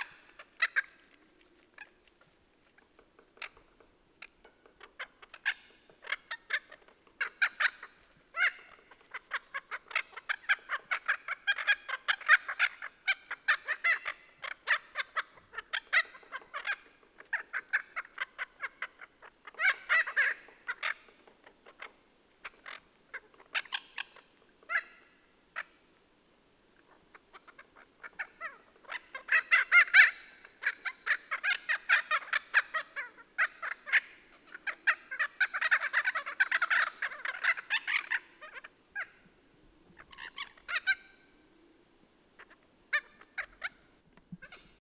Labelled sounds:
Thick-billed Parrot (Rhynchopsitta pachyrhyncha)
- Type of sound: call